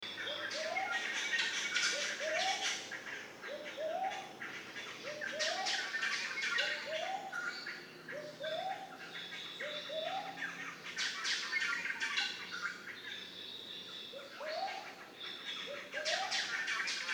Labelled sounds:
Spangled Drongo (Dicrurus bracteatus)
- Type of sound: call
- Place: Witches Falls, Tamborine NP Qld, Australia
- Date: 2011-12-30 08:10